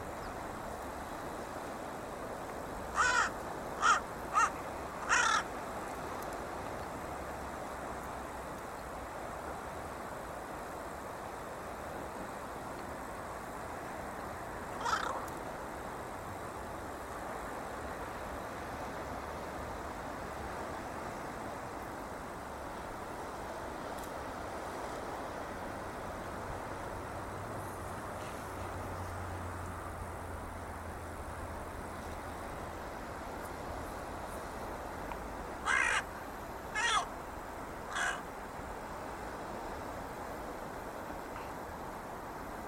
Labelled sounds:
Carrion Crow (Corvus corone)
- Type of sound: call